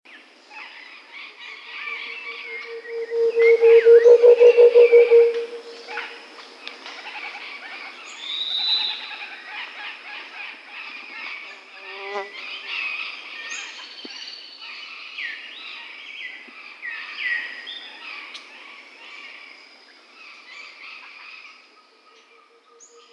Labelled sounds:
Variegated Antpitta (Grallaria varia)
- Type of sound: song
- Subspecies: imperator
- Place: Caetes, Espirito Santo, Brazil
- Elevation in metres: 1200
- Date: 2004-09-06 00:00